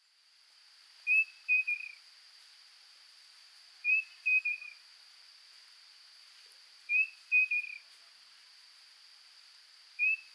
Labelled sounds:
Striped Kingfisher (Halcyon chelicuti)
- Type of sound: song
- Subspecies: chelicuti
- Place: Badala, Kédougou, Senegal
- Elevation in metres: 140
- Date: 2018-02-28 10:00